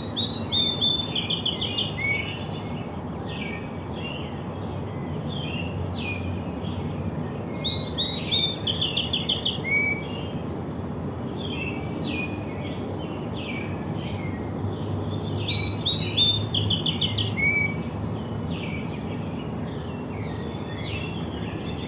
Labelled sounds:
Song Sparrow (Melospiza melodia)
- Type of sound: song